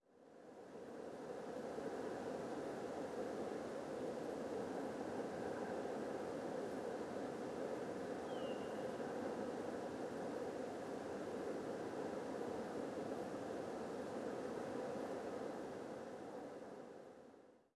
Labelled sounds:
European Golden Plover (Pluvialis apricaria)
- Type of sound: nocturnal flight call
- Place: Landsort, Nynäshamn Municipality, Stockholms län, Sweden
- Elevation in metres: 10
- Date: 2023-09-28 03:30